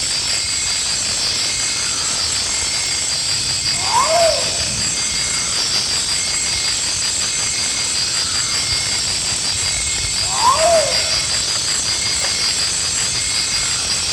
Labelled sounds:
Long-tailed Potoo (Nyctibius aethereus)
- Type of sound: song